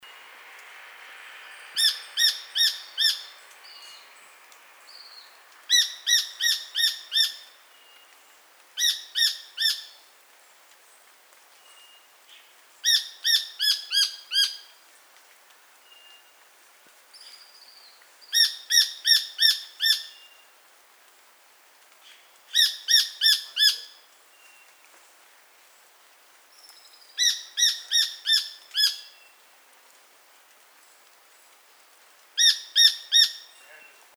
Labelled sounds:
Black-billed Treehunter (Thripadectes melanorhynchus)
- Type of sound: song
- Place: Aguas Verdes, San Martin, Peru
- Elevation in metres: 1100
- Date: 2015-07-27 07:00
- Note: Response to playback (but well after) from a bird (same as in XC270267) about 4m up in second growth along road